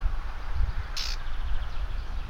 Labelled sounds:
Blyth's Reed Warbler (Acrocephalus dumetorum)
- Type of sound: alarm call
- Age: adult
- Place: Gmina Orneta, lidzbarski, Warmińsko-Mazurskie, Poland
- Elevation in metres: 90
- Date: 2020-06-27 08:00